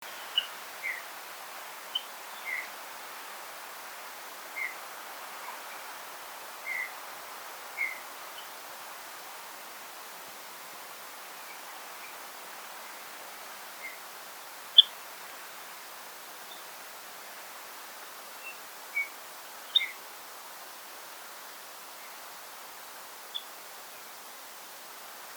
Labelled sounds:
Mountain Bluebird (Sialia currucoides)
- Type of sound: call
- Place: Opal City, Crooked River National Grasslands, Jefferson County, Oregon, United States
- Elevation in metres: 950
- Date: 2018-06-09 14:45